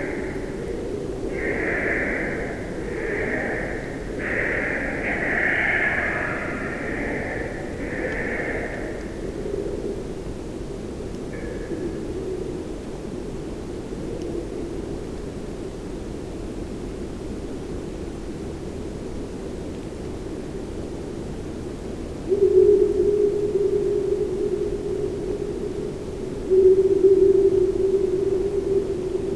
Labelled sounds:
Ural Owl (Strix uralensis)